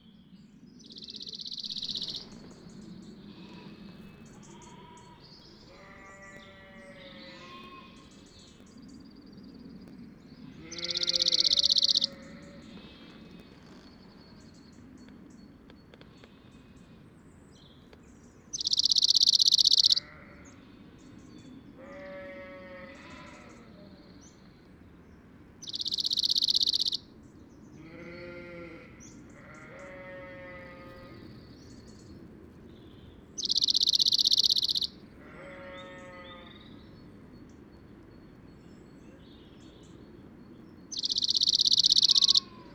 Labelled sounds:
Cirl Bunting (Emberiza cirlus)
- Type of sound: song
- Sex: male
- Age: adult
- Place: RSPB Labrador Bay (near Shaldon), Devon, England, United Kingdom
- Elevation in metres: 130
- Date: 2023-03-18 15:00